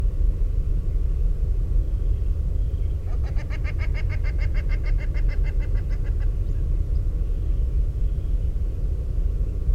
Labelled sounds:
Common Shelduck (Tadorna tadorna)
- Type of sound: nocturnal flight call
- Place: Devesa de L'Albufera, Valencia, Spain
- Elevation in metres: 0
- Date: 2022-05-17 03:30